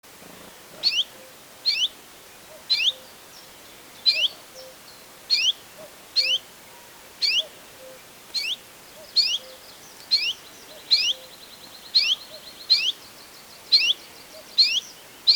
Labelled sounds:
Common Chiffchaff (Phylloscopus collybita)
- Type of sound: alarm call
- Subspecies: abietinus
- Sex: female
- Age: adult
- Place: Malyi Ermuchash, Kilemarskiy Rayon, Mari El Republic, Russian Federation
- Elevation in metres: 90
- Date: 2023-06-26 05:00